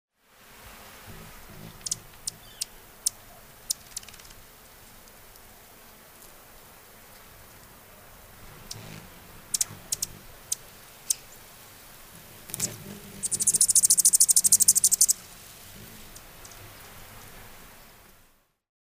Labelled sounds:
Anna's Hummingbird (Calypte anna)
- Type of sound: flight call
- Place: Patagonia - Sonoita Creek Preserve, Santa Cruz county, Arizona, United States
- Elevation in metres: 1200
- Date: 2017-12-24 13:24
- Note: three at bird feeders